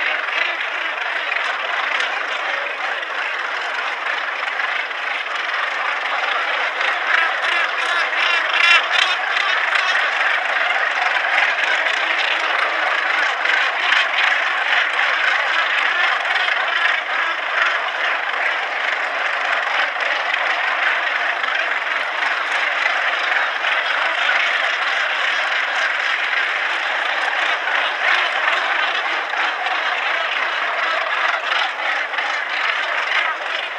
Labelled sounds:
Northern Gannet (Morus bassanus)
- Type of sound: call